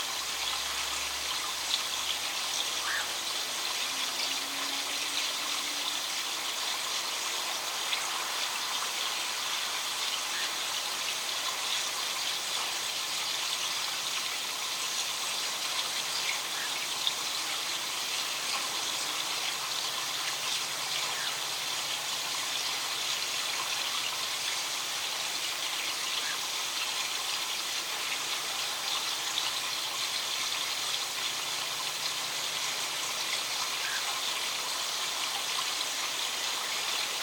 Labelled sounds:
Black-crowned Night Heron (Nycticorax nycticorax)
- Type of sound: nocturnal flight call
- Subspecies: nycticorax
- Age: adult
- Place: Whitburn Coastal Park, Tyne and Wear, England, United Kingdom
- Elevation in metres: 20
- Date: 2022-05-20 00:17